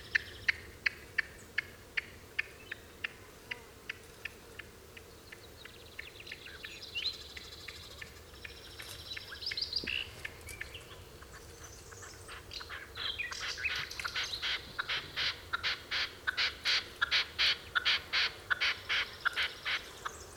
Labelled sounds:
Red-legged Partridge (Alectoris rufa)
- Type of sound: song